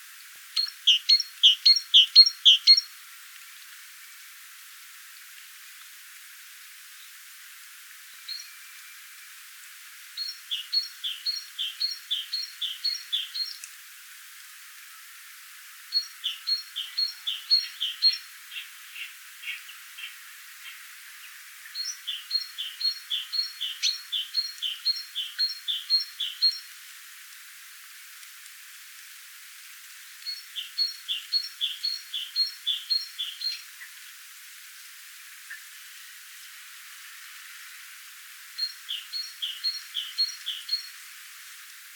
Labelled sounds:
Great Tit (Parus major)
- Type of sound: song